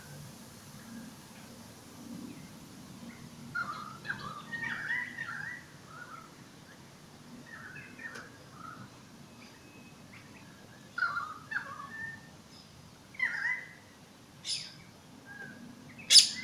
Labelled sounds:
Pied Currawong (Strepera graculina)